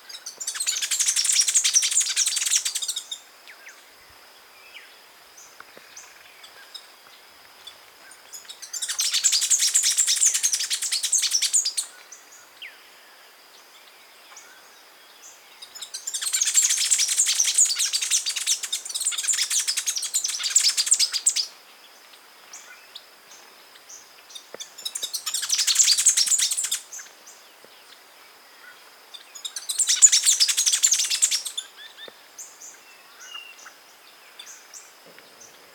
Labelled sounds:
Black-eared Hemispingus (Sphenopsis melanotis)
- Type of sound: song